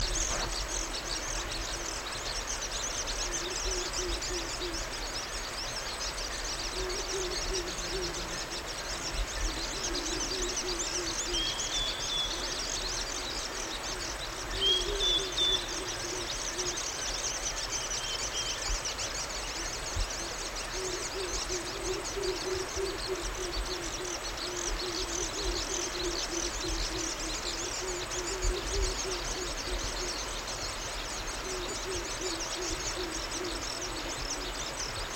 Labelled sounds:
Seram Swiftlet (Aerodramus ceramensis)
- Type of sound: call
- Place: Buru, Indonesia
- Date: 1999-01-01